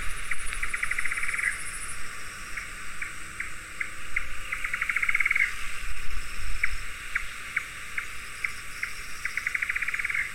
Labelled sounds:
Indian Nightjar (Caprimulgus asiaticus)
- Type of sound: call